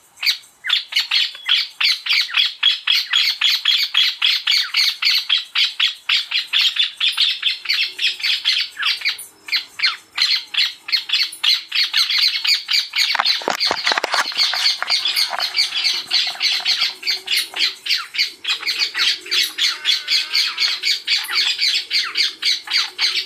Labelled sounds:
Rufous Hornero (Furnarius rufus)
- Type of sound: alarm call
- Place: Setor Samambaia, mata seca, perto da UFG-Agronomia, Goiânia-Goiás, Brazil
- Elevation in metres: 750
- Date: 2022-01-24 7:49